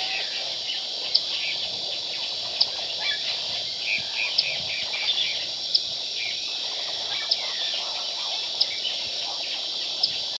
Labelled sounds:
Ladder-tailed Nightjar (Hydropsalis climacocerca)